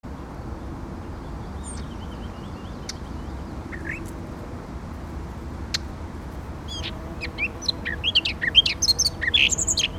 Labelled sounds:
Eurasian Blackcap (Sylvia atricapilla)
- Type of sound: call
- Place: Cheboksary, Gorod Cheboksary, Chuvashia, Russian Federation
- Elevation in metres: 180
- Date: 2020-04-25 10:00